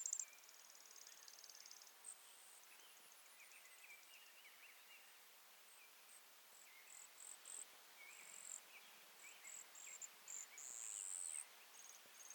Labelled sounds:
Brewer's Sparrow (Spizella breweri)
- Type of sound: song